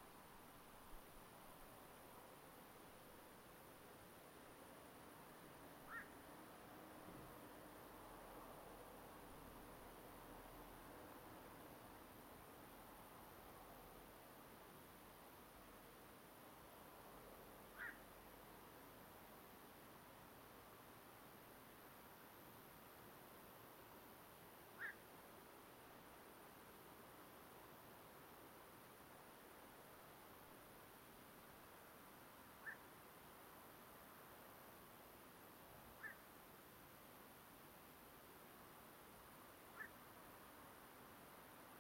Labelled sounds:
Black-crowned Night Heron (Nycticorax nycticorax)
- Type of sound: nocturnal flight call